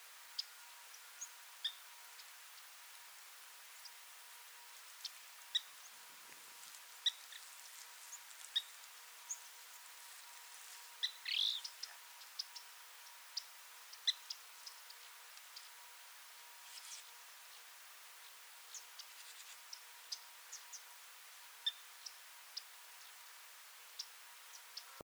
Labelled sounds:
Couch's Kingbird (Tyrannus couchii)